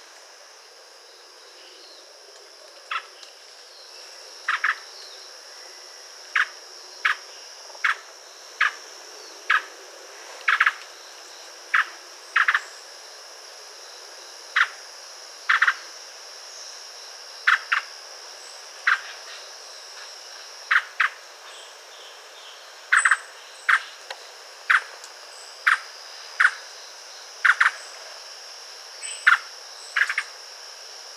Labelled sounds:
Grey-backed Thrush (Turdus hortulorum)
- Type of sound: alarm call
- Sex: female
- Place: Pak Sha O, Sai Kung District, New Territories, Hong Kong, China
- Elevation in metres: 70
- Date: 2018-12-24 10:30
- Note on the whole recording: Called of female on being flushed